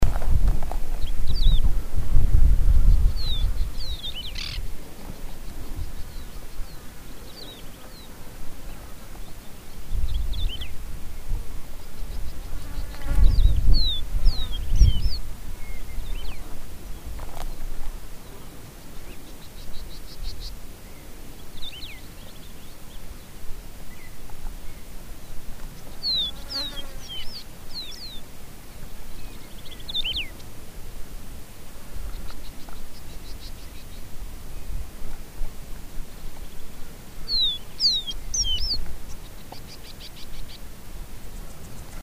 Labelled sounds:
Pearly-bellied Seedeater (Sporophila pileata)
- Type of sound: song
- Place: Estancia Virocay, Virasoro, Corrientes, Argentina
- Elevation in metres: 75
- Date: 2011-11-24